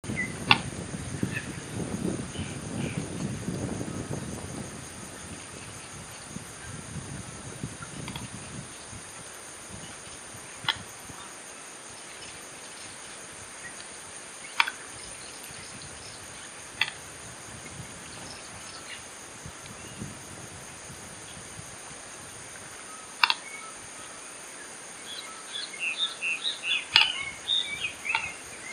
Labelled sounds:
Jabiru (Jabiru mycteria)
- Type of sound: batida de bico
- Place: Rio Claro region, Poconé, Mato Grosso, Brazil
- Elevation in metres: 120
- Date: 2017-10-16 17:43